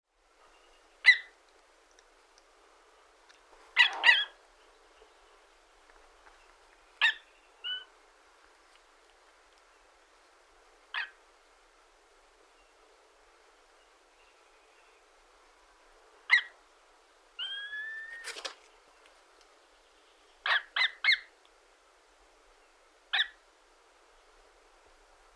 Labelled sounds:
Eurasian Curlew (Numenius arquata)
- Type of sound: call
- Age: nestling
- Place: Mława, mławski, mazowieckie, Poland
- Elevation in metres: 150
- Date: 2017-05-12 09:00
- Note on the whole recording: One day old nestling emerged in the incubator